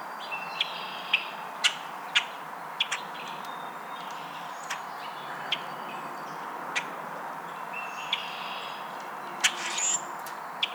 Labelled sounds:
Common Grackle (Quiscalus quiscula)
- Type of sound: call